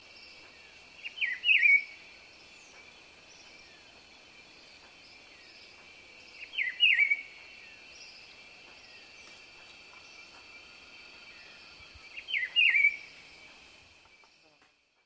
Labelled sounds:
Rufous-browed Peppershrike (Cyclarhis gujanensis)
- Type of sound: song
- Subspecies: gujanensis
- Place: Angoulème, Mana, French Guiana
- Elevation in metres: 50
- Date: 2017-09-03 10:00